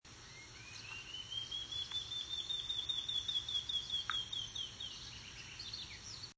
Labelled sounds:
Olivaceous Woodcreeper (Sittasomus griseicapillus)
- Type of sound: call
- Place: Wildsumaco, 5km NW Guagua Sumaco, Napo, Ecuador
- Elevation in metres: 1400
- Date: 2018-05-31 07:30
- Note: Any help on ID would be appreciated. Thanks